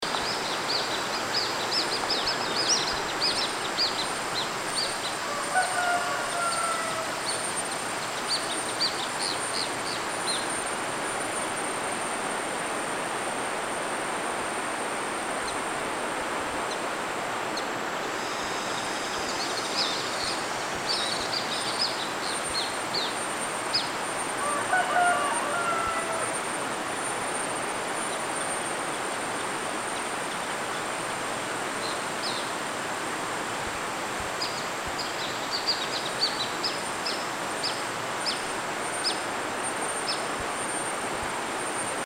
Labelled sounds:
Grey-rumped Treeswift (Hemiprocne longipennis)
- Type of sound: call
- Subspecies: harterti
- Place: Perak; Bukit Kinta, Sungai Pacat, Malaysia
- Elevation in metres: 150
- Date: 2009-11-24 09:00
- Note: At least two birds foraging and perched at edge of degraded forest. Most of these calls made in flight